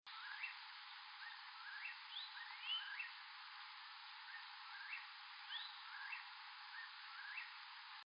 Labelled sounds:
Eastern Whip-poor-will (Antrostomus vociferus)
- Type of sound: song
- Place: Geneva Wilderness Area, Seminole County, Florida, United States
- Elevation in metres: 10
- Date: 2014-03-14 20:30